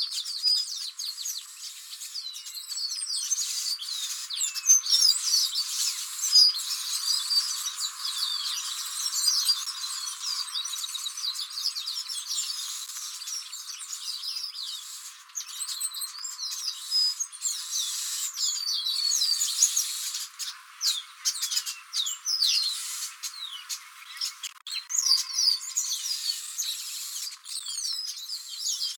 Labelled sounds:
Chestnut-capped Blackbird (Chrysomus ruficapillus)
- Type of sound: song